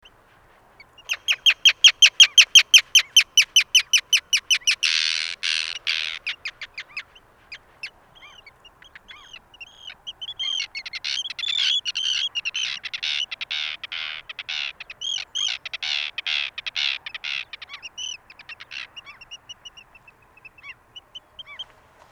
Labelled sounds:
Arctic Tern (Sterna paradisaea)
- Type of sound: call
- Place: Kalsin Bay, Kodiak Island, Alaska, United States
- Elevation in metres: 0
- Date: 2013-06-16 11:00
- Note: natural vocalizations; calls from a pair of birds flying just in from a gravel beach, presumably near their nests